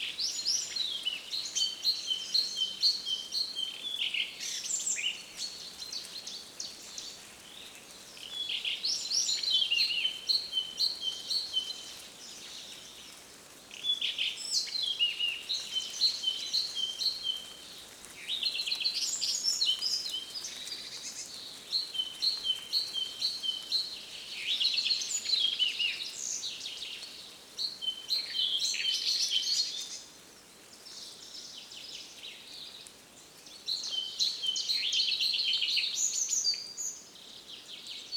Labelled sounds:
Great Tit (Parus major)
- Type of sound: song